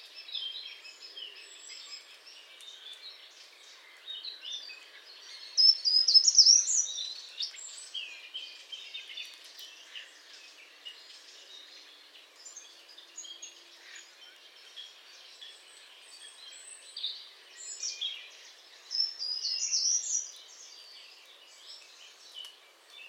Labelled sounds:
Short-toed Treecreeper (Certhia brachydactyla)
- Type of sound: song